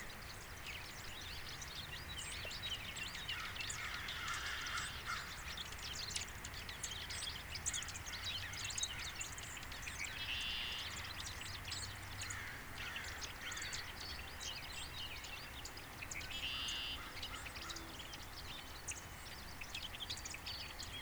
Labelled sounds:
Dark-eyed Junco (Junco hyemalis)
- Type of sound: call